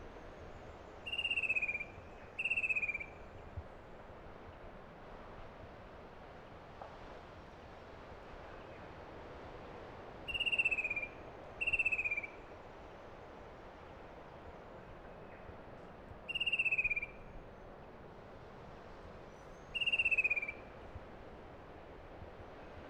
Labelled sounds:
Fan-tailed Cuckoo (Cacomantis flabelliformis)
- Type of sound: call
- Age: adult
- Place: Neck Reserve Camping Area (near South Bruny), Kingborough Council, Tasmania, Australia
- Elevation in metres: 0
- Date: 2023-09-19 07:30
- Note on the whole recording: Call not modified aside from increased gain when exporting